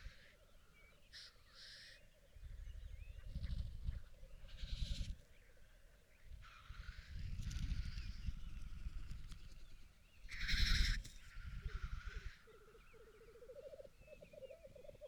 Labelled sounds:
Black Grouse (Lyrurus tetrix)